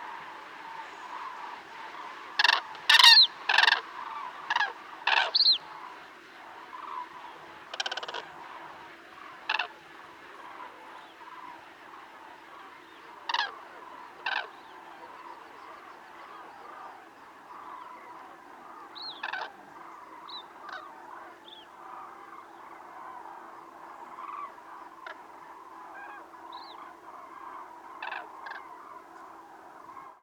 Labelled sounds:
Common Crane (Grus grus)
- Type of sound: call